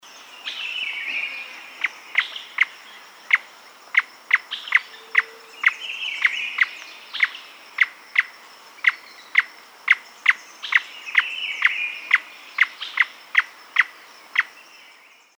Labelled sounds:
Black-bellied Antwren (Formicivora melanogaster)
- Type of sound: song
- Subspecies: melanogaster
- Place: Cavernas do Peruaçu National Park, Brazil
- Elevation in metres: 750
- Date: 1999-12-21 10:00
- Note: Semi-deciduous forest. Pair seen but only one bird sang